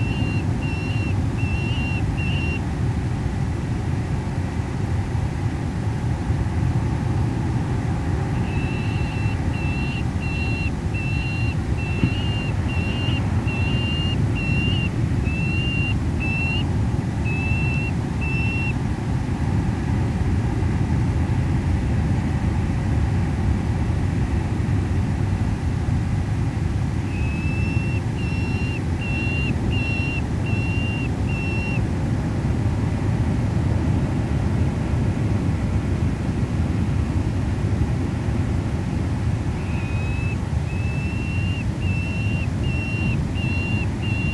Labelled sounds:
Peregrine Falcon (Falco peregrinus)
- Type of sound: flight call